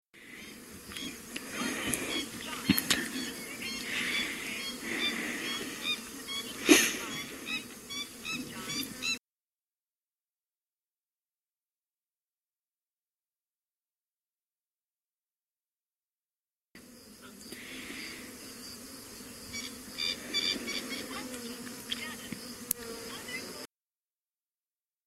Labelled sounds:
Coqui Francolin (Campocolinus coqui)
- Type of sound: call
- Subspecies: hubbardi
- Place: Maasai Mara National Reserve, Kenya
- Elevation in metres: 1600
- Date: 2017-06-10 17:30
- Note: shortened interval between vocalizations